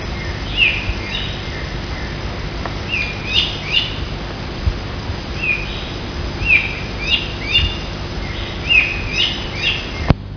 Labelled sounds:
Hauxwell's Thrush (Turdus hauxwelli)
- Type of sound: song
- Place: Cocha Cashu Biological Station, Manu National Park, Peru
- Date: 2001-08-18
- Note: short series recorded, no cut; bird not seen but this sp. seen giving this song later. Habitat: Evergreen lowland forest, Flood plain forest. Ref: CC3A158